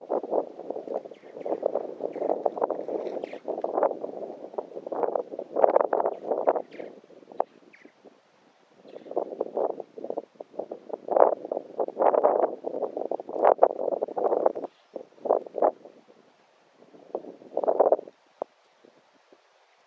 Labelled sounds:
Peruvian Martin (Progne murphyi)
- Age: adult
- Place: Reque, Chiclayo, Lambayeque, Peru
- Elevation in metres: 500
- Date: 2020-10-11 13:00